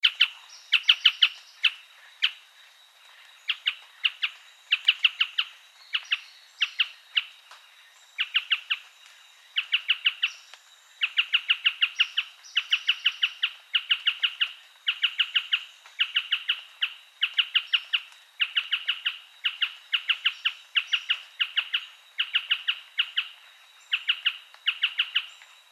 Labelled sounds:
White-crowned Tapaculo (Scytalopus atratus)
- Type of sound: song
- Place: Affluentes, Peru
- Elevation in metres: 1500
- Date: 2015-06-21 08:30